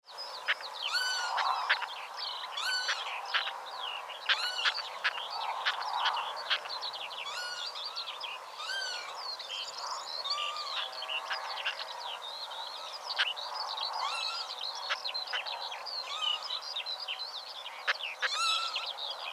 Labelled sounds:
Sociable Lapwing (Vanellus gregarius)
- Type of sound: flight call
- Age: adult
- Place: Gmina Sieradz (near Sieradz), Powiat sieradzki, Łódzkie, Poland
- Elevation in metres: 140
- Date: 2020-06-09 11:30